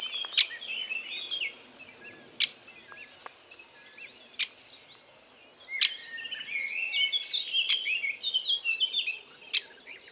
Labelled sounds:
Great Spotted Woodpecker (Dendrocopos major)
- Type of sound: call
- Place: Dithmarschen (near Heide), Schleswig-Holstein, Germany
- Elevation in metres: 0
- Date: 2019-06-05 19:45